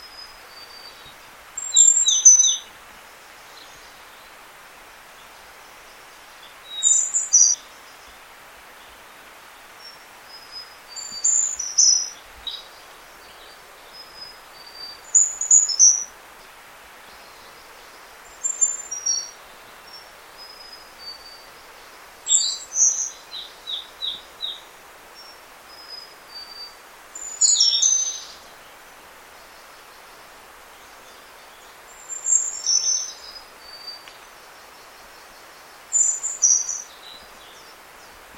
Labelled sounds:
Snowy-browed Flycatcher (Ficedula hyperythra)
- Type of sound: song